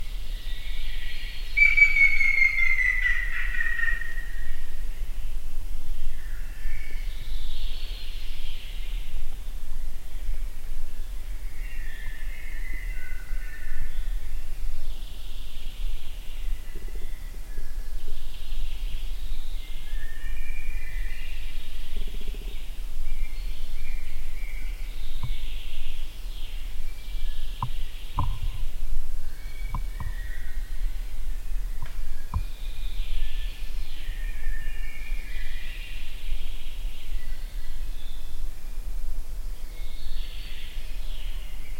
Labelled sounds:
Grey-headed Woodpecker (Picus canus)
- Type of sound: drumming, song
- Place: Gmina Komańcza, sanocki, Województwo podkarpackie, Poland
- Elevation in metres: 650
- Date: 2018-04-27 16:30
- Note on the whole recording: very quite drumming in 0:22, 1:08 louder, 0:56 & 1:03 - untipical, quite call